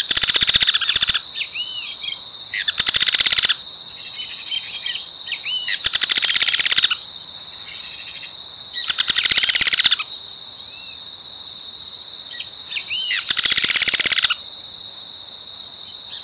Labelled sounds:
Yellow-chinned Spinetail (Certhiaxis cinnamomeus)